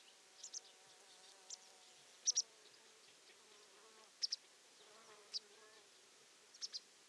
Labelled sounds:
White Wagtail (Motacilla alba)
- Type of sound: flight call
- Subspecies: personata
- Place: Zavkhan, Uvs, Mongolia
- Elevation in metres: 1100
- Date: 2022-09-05 18:30